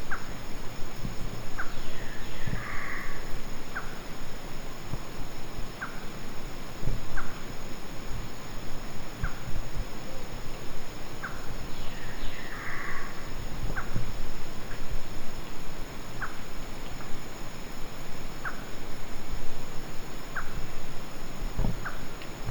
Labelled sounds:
Barred Forest Falcon (Micrastur ruficollis)
- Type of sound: call